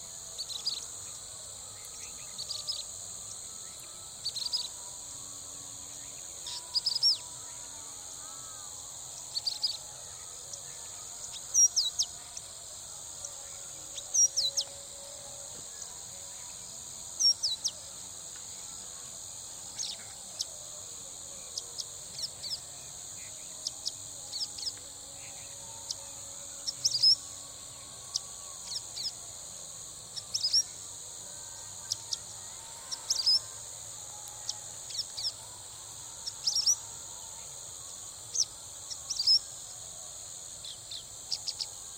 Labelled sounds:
Bengal Bush Lark (Mirafra assamica)
- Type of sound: song